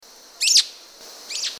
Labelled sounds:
White-bellied Cuckooshrike (Coracina papuensis)
- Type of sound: flight call
- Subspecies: elegans
- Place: Mt Austen, Guadalcanal, Solomon Islands
- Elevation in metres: 300
- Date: 2015-09-20 09:19